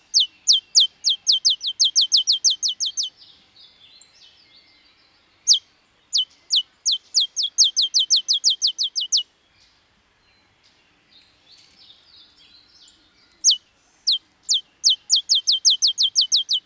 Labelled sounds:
Olive Sparrow (Arremonops rufivirgatus)
- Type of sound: song